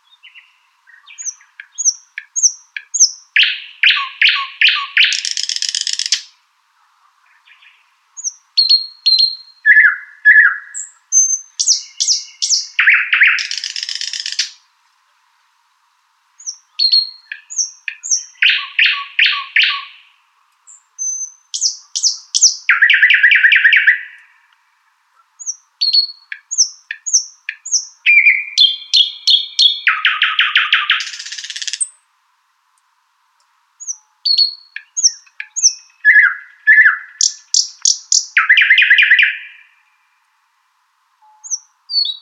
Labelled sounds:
Thrush Nightingale (Luscinia luscinia)
- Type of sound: song